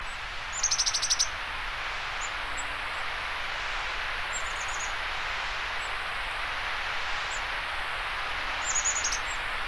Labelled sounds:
Mountain Chickadee (Poecile gambeli)
- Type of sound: call
- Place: Golden gate SP, CO, United States
- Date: 1998-04-05 07:00
- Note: ID certainty 100%. (Archiv. tape 75 side B track 5 seq. A)